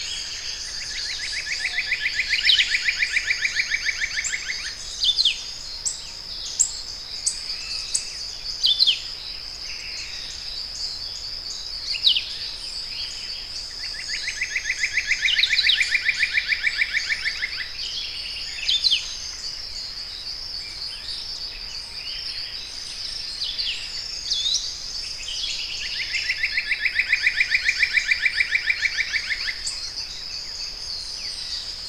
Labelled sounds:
Black-banded Woodcreeper (Dendrocolaptes picumnus)
- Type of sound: song
- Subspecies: seilerni
- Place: Casa Maria, Carabobo, Venezuela
- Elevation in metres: 700
- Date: 2003-07-26 07:00
- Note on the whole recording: ID certainty 100%. (Archiv. tape 172 side B track 2 seq. B)